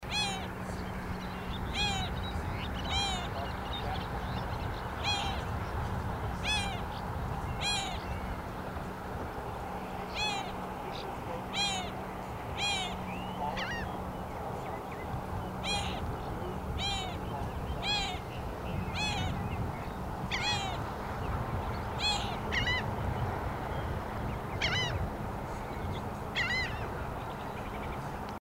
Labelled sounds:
Laughing Gull (Leucophaeus atricilla)
- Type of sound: call
- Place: Anclote Gulf Park, Holiday, Pasco, Florida, United States
- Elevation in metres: 0
- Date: 2013-04-02 07:30
- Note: Two birds on a water marker, one bird, possibly a male, throwing his head back and calling like this to the other bird. Another heard in flight over the water